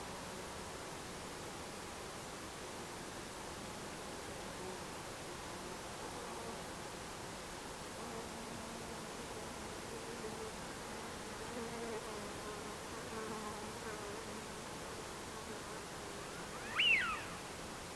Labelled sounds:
Eurasian Wigeon (Mareca penelope)
- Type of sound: song